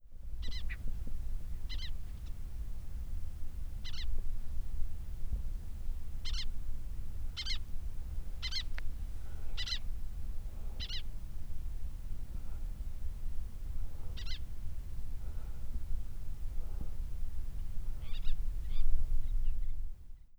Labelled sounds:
Saunders's Tern (Sternula saundersi)
- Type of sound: flight call
- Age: adult
- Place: Sharma, Duba, Tabuk Province, Saudi Arabia
- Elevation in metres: 0
- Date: 2023-03-28 09:00
- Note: Location given is not the exact location where the recording was made, but the general area is correct. One bird calling whilst circling the area; seven others on beach at same time